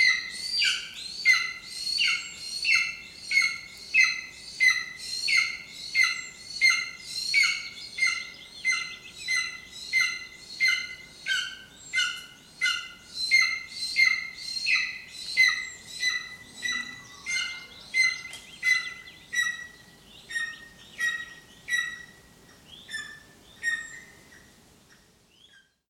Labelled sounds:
Golden Eagle (Aquila chrysaetos)